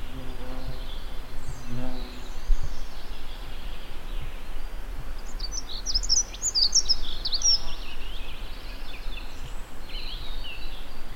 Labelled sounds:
Dunnock (Prunella modularis)
- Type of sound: song